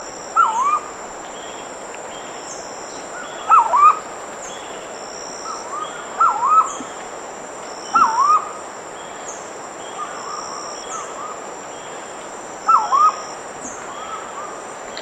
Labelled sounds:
Purple-throated Fruitcrow (Querula purpurata)
- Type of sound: song
- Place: Kourou, piste de la Montagne Plomb, French Guiana
- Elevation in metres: 10
- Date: 2018-10-14 10:30